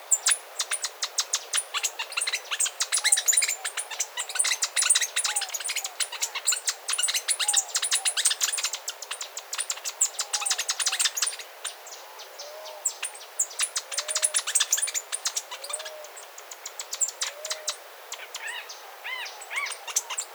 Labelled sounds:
Stripe-headed Sparrow (Peucaea ruficauda)
- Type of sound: song